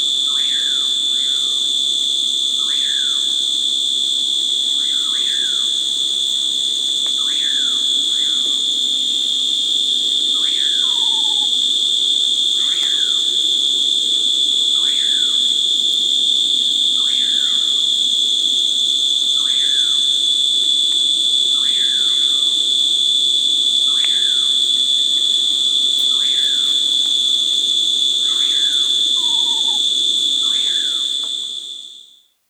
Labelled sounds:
Eastern Screech Owl (Megascops asio)
- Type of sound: whinny